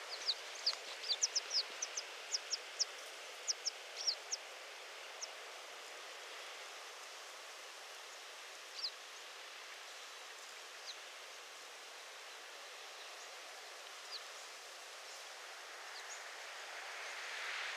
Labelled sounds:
Western Yellow Wagtail (Motacilla flava)
- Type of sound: flight call, metallic call, short call
- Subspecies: flavissima
- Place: Île-de-Sein, Finistère, Bretagne, France
- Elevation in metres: 0
- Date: 2020-09-10 08:00